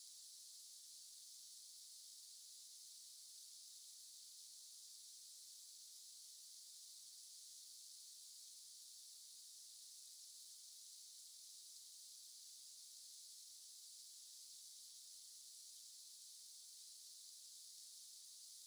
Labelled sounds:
Common Kingfisher (Alcedo atthis)
- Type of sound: flight call